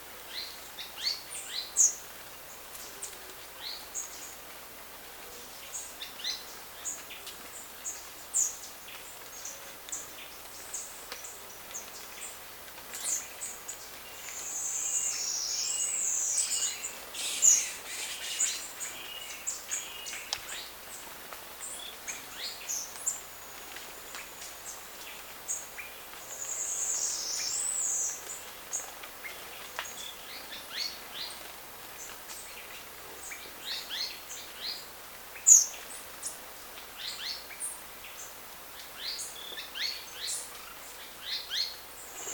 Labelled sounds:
Black-capped Tanager (Stilpnia heinei)
- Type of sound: call
- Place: Parque Regional Barbas-Bremen, Filandia, Quindio. Sector Bremen-La Popa, Colombia
- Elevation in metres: 1850
- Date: 2007-12-02 09:00
- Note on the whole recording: Ref: OHM11B 2050